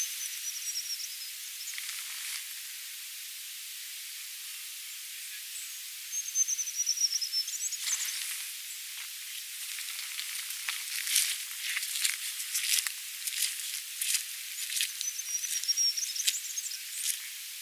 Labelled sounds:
Bluish Flowerpiercer (Diglossa caerulescens)
- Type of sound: song
- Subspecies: media
- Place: Cabañas San Isidro, Cosanga, Napo, Ecuador
- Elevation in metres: 2100
- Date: 2012-04-04 13:34
- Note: very fine and high-pitched warbling song, given 3x in the recording